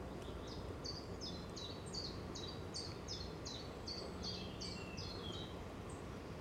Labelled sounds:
Common Chiffchaff (Phylloscopus collybita)
- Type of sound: song
- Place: Carolles, Manche, Normandie, France
- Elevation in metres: 60
- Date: 2021-04-15 12:00